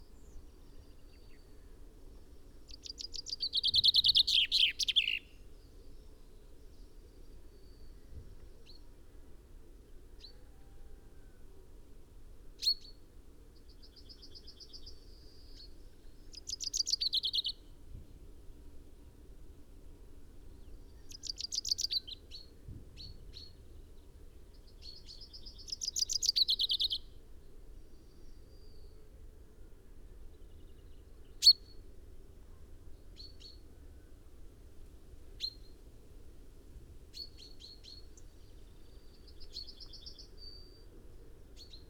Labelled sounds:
Common Chaffinch (Fringilla coelebs)
- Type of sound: song
- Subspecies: coelebs
- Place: Great Britain (near Helperthorpe), North Yorkshire, England, United Kingdom
- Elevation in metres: 80
- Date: 2019-03-03 07:32